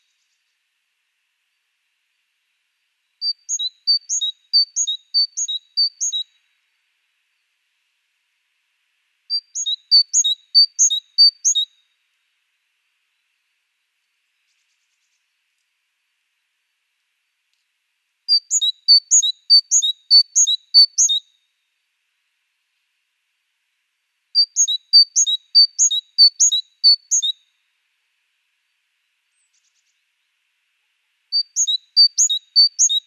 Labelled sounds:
Great Tit (Parus major)
- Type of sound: song